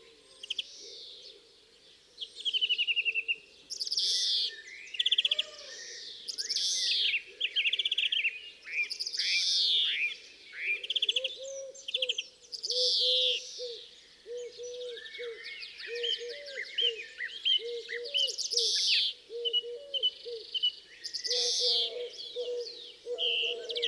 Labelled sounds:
European Greenfinch (Chloris chloris)